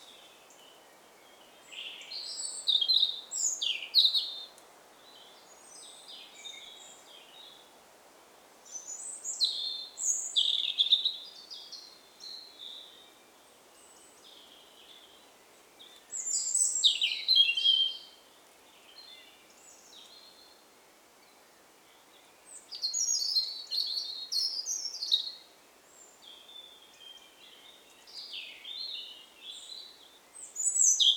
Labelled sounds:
European Robin (Erithacus rubecula)